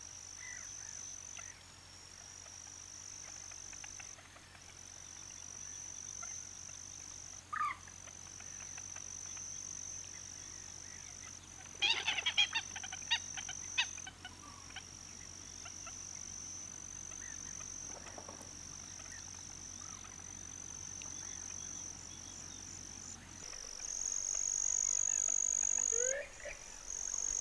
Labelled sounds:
Black-winged Stilt (Himantopus himantopus)